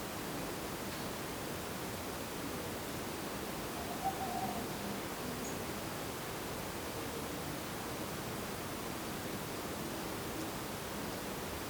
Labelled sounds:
Tawny Owl (Strix aluco)
- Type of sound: song